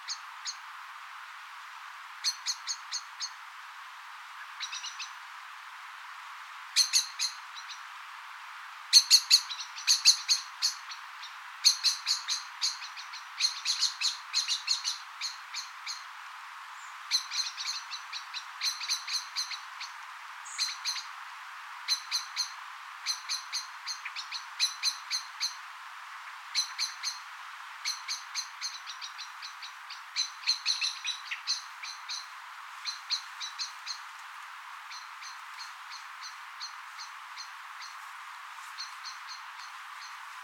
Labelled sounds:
Common Blackbird (Turdus merula)
- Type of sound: call